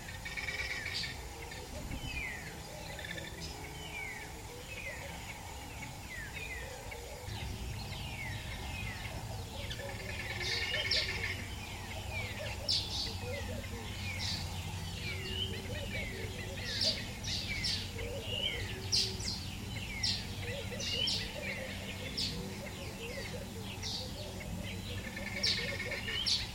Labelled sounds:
Helmeted Guineafowl (Numida meleagris)
- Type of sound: alarm call